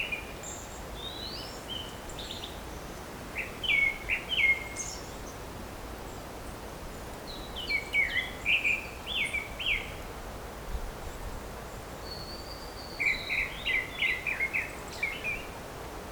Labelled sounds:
Grey-backed Thrush (Turdus hortulorum)
- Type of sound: song